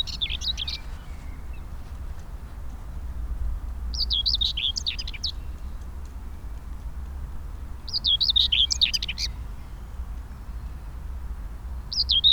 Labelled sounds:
Common Whitethroat (Curruca communis)
- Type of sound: song